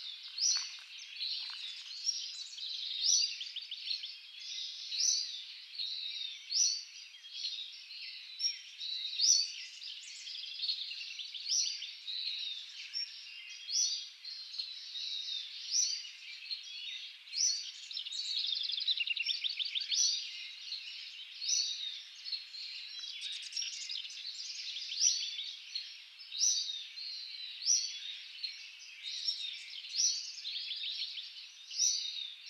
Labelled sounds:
Cordilleran Flycatcher (Empidonax occidentalis)
- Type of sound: dawn song